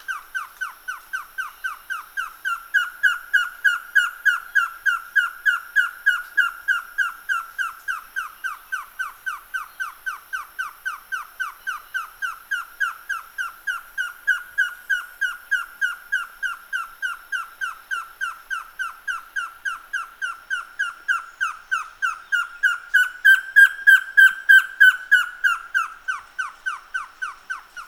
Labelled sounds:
Buff-throated Woodcreeper (Xiphorhynchus guttatus)
- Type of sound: call